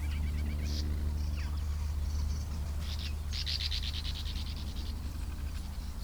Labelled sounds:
Sand Martin (Riparia riparia)
- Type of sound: flight call
- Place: Etang de Goulven, Finistère, France
- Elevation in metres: 0
- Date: 2023-05-01 11:00
- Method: in the hand